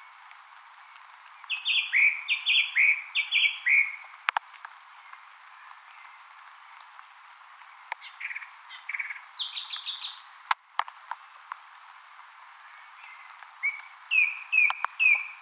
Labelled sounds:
Song Thrush (Turdus philomelos)
- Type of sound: song